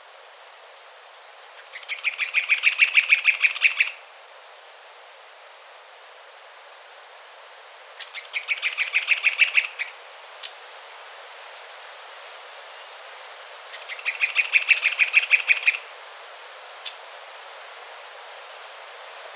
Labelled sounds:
White-collared Foliage-gleaner (Anabazenops fuscus)
- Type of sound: song
- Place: Parque do Zizo, Sao Paulo State, Brazil
- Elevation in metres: 700
- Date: 2016-09-07 07:15